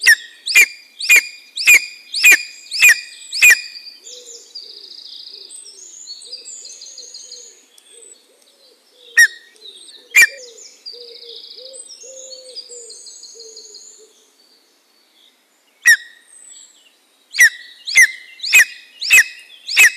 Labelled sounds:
Lesser Spotted Eagle (Clanga pomarina)
- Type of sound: call